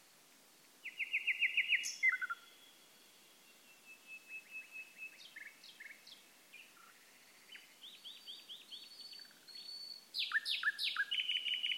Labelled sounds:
Common Nightingale (Luscinia megarhynchos)
- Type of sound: song